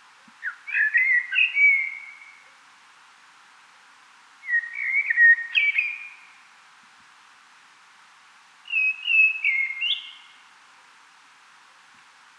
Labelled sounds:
Common Blackbird (Turdus merula)
- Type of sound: song